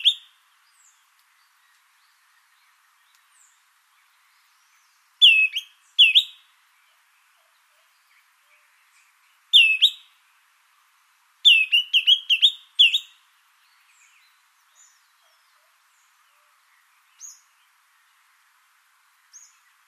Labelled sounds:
Greenish Schiffornis (Schiffornis virescens)
- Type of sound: song